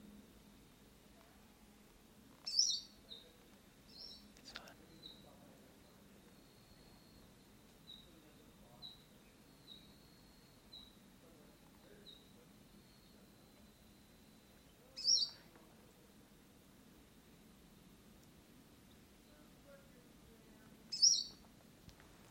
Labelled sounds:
Anianiau (Magumma parva)
- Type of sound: call
- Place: Alaka'i Swamp trail, Kaua'i, Hawaii, United States
- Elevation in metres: 1100
- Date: 2015-01-09 15:30